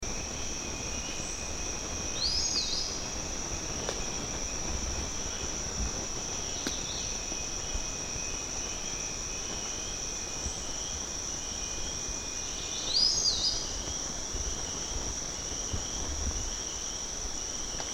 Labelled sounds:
Double-toothed Kite (Harpagus bidentatus)
- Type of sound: song
- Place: Itaituba, Para, Brazil
- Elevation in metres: 70
- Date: 2013-09-30 09:00